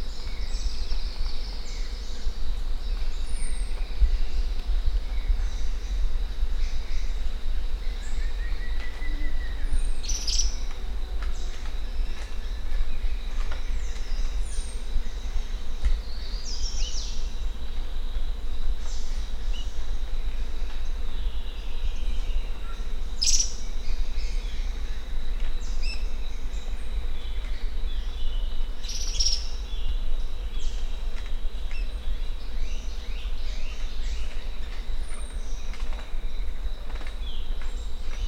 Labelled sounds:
Ochre-breasted Foliage-gleaner (Anabacerthia lichtensteini)
- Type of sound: song
- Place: Bandeira, Minas Gerais, Brazil
- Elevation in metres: 400
- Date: 2016-09-19 10:00